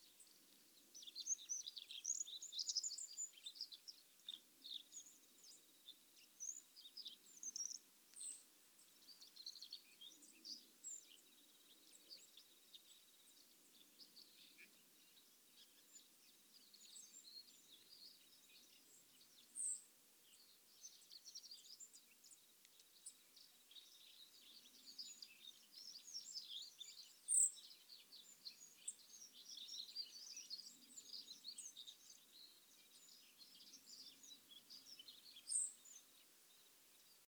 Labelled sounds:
Little Bunting (Emberiza pusilla)
- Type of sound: song
- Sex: male
- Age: adult
- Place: Cape Nanhui, China
- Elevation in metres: 0
- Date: 2020-04-11 7:10